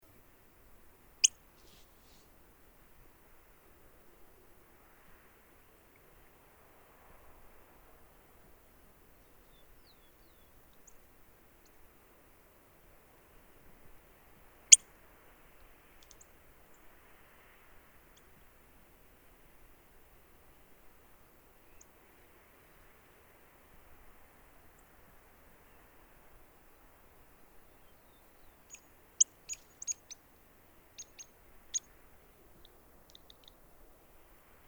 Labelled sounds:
Dark-faced Ground Tyrant (Muscisaxicola maclovianus)
- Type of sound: call, song? and call
- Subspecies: mentalis
- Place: Garibaldi Pass, Tierra del Fuego, Argentina
- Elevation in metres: 640
- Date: 2011-11-01 13:10
- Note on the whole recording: natural vocalization; calls from one of a pair and then some quiet vocalizations (song?) as they were displaying to each other on the ground